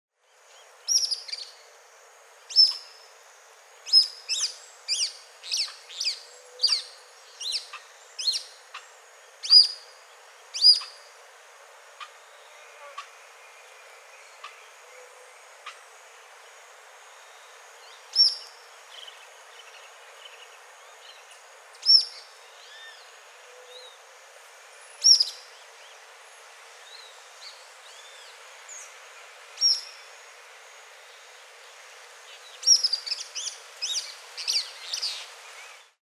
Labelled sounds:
Sulphury Flycatcher (Tyrannopsis sulphurea)
- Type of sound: song
- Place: Route de Guatemala (Kourou), French Guiana
- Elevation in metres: 10
- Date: 2015-02-03 6:46